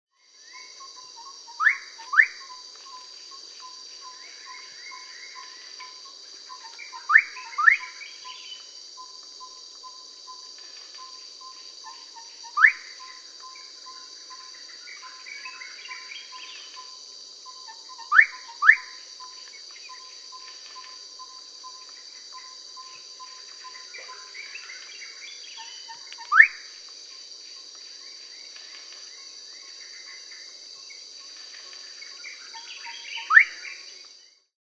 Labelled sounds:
Gorgeous Bushshrike (Telophorus viridis)
- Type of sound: song
- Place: Mad Man's crossing, Jimbe drainage, North-western province, Zambia
- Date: 2019-09-23 09:00